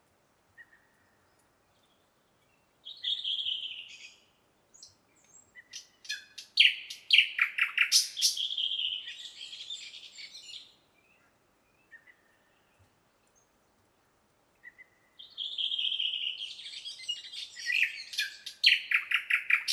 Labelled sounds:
Thrush Nightingale (Luscinia luscinia)
- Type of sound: song